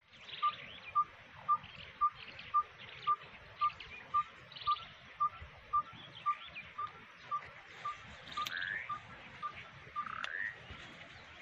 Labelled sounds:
Red-fronted Tinkerbird (Pogoniulus pusillus)
- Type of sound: song
- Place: Mandegee farm, oloitoktok, Kenya
- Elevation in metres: 1500
- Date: 2020-11-20 13:52
- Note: heard on top of a tree